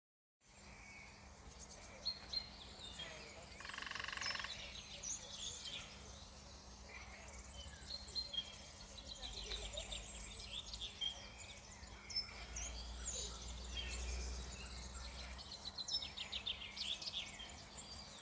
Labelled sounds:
Great Spotted Woodpecker (Dendrocopos major)
- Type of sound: drumming
- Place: Pedras Salgadas, Vila Pouca de Aguiar, Vila Real, Portugal
- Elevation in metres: 600
- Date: 2022-03-28 08:20